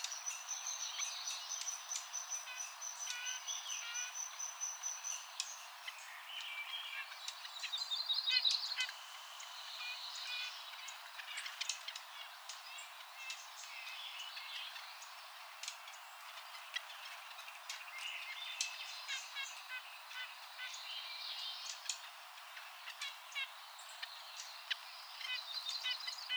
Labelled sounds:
Red-breasted Nuthatch (Sitta canadensis)
- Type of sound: call